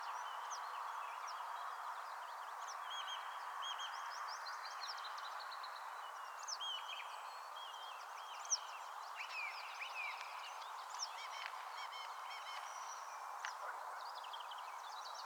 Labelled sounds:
Western Yellow Wagtail (Motacilla flava)
- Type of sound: call, flight call
- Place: Wijk bij Duurstede, Wijk bij Duurstede, Utrecht, Netherlands
- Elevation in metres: 4
- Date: 2021-04-14 7:08
- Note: Spring migration, 2 birds, olympus LS12 with 2 Primo mics